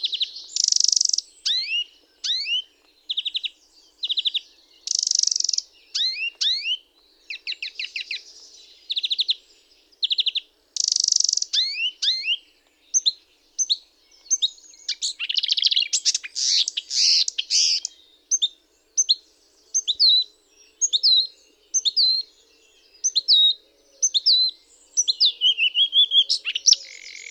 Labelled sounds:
Marsh Warbler (Acrocephalus palustris)
- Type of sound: song